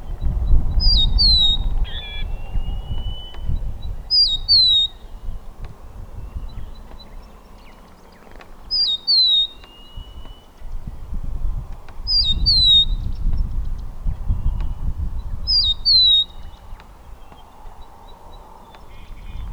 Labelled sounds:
Rufous-naped Lark (Mirafra africana)
- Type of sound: call